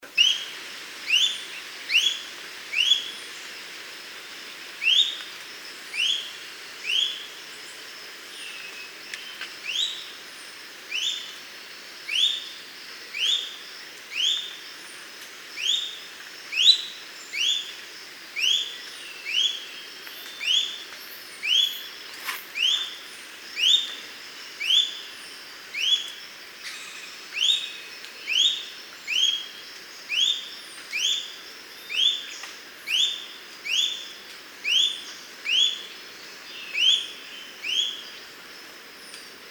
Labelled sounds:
Olivaceous Woodcreeper (Sittasomus griseicapillus)
- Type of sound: call
- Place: Parque do Zizo, Sao Paulo state, Brazil
- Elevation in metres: 700
- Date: 2006-11-08 16:17